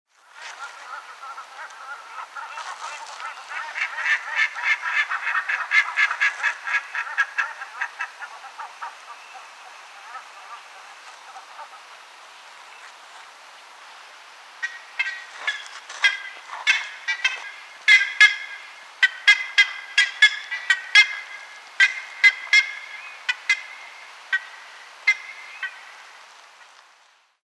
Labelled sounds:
Black-faced Ibis (Theristicus melanopis)
- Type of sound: call
- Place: El Hoyo, Chubut, Argentina